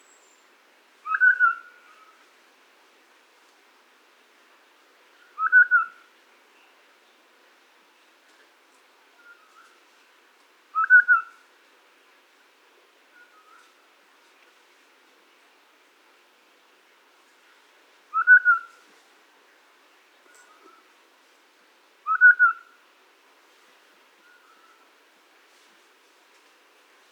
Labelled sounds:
Streak-breasted Scimitar Babbler (Pomatorhinus ruficollis)
- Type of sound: song
- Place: Pak Sha O, Sai Kung District, New Territories, Hong Kong, China
- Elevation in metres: 70
- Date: 2018-02-06 07:30
- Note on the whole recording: Evergreen broadleaf closed-canopy woodland. Normalised, 8dB NR, 12dB HP 500Hz. Birds in HK are presumed to derive from an ex-captive population as it lies some distance away from the native range. On plumage they appear to most resemble hunanensis